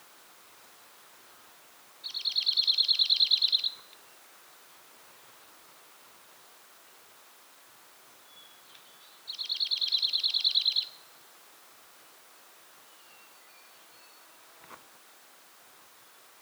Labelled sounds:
Dark-eyed Junco (Junco hyemalis)
- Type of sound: song
- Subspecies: caniceps
- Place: Ward, Boulder County, Colorado, United States
- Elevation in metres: 3100
- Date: 2017-07-09 14:56
- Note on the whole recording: A Dark-eyed Junco singing from a top a tall fir